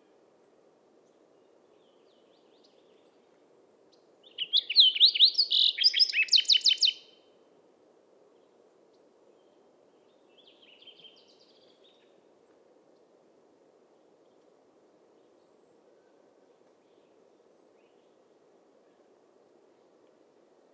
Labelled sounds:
Thick-billed Fox Sparrow (Passerella megarhyncha)
- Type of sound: song